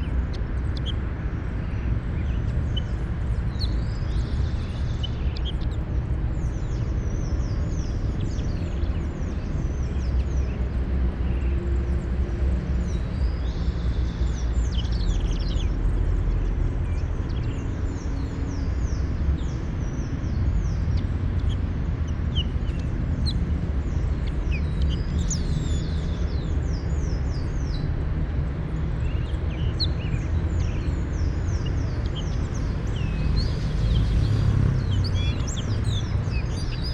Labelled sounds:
Greyish Baywing (Agelaioides badius)
- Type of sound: song